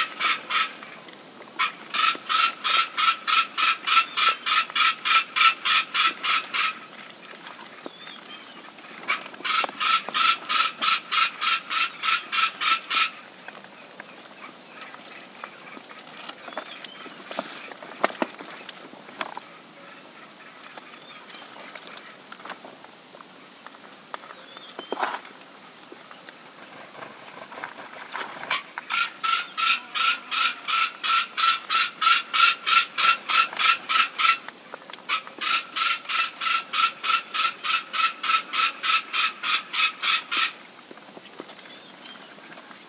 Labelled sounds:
Northern Black Korhaan (Afrotis afraoides)
- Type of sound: song